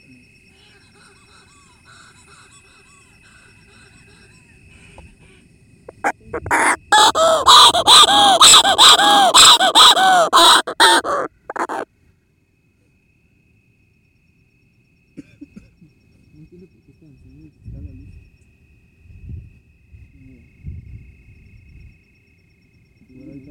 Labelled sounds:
Townsend's Shearwater (Puffinus auricularis)
- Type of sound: call